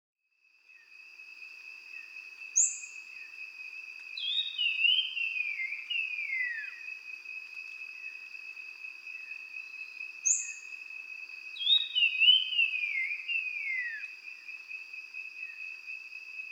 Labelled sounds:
Red-and-black Grosbeak (Periporphyrus erythromelas)
- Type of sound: call, song
- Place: Brownsberg, Brokopondo, Suriname
- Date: 2014-03-19 06:00